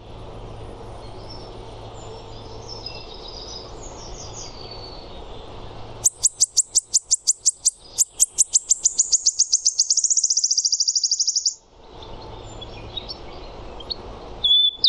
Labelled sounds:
Wood Warbler (Phylloscopus sibilatrix)
- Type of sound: song